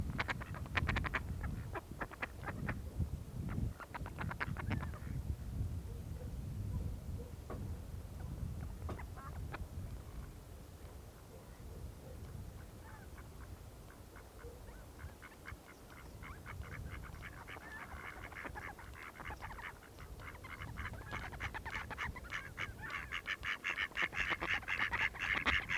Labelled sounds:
Mallard (Anas platyrhynchos)
- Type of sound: call
- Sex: female, male
- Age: adult
- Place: Gmina Włoszakowice (near Dominice), Powiat leszczyński, Wielkopolskie, Poland
- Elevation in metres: 60
- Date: 2022-01-22 10:25
- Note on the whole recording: Small shallow bay of large (320 ha) lake. 4 pairs foraging on the beach nad shallow water. No edit